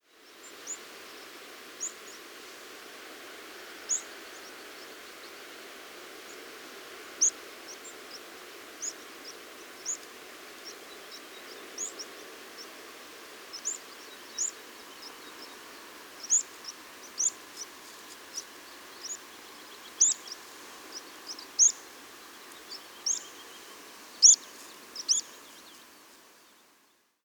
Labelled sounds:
European Rock Pipit (Anthus petrosus)
- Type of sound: flight call
- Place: Castricum, Castricum, North Holland, Netherlands
- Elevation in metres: 0
- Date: 2020-09-26 9:30